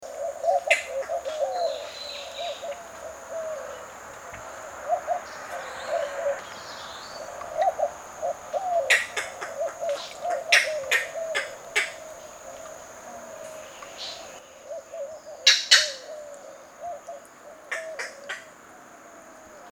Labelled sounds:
Green Heron (Butorides virescens)
- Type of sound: call
- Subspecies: virescens
- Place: Chacalilla, San Blas, Nayarit, Mexico
- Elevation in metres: 10
- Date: 2015-04-09 17:30